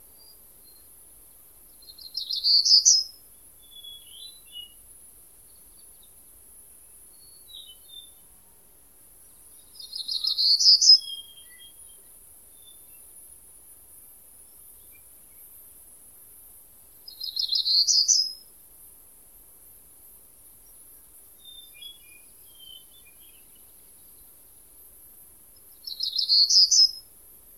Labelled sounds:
Black-throated Grey Warbler (Setophaga nigrescens)
- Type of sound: song
- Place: White Salmon, Klickitat County, Washington, United States
- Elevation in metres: 650
- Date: 2018-06-20 09:30